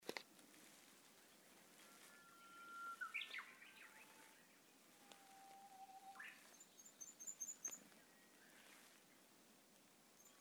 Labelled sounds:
Goldcrest (Regulus regulus)
- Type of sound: song
- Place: Mt Hachimantai, Iwate Prefecture, Japan
- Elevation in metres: 1600
- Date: 2014-06-30 04:00